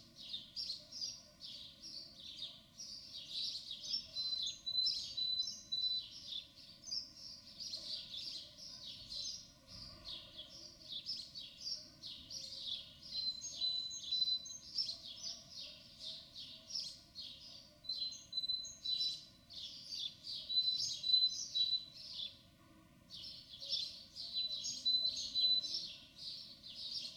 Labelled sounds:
House Sparrow (Passer domesticus)